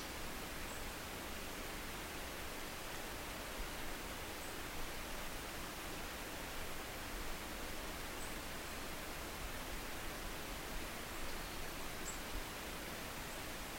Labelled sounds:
White-banded Tyrannulet (Mecocerculus stictopterus)
- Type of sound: song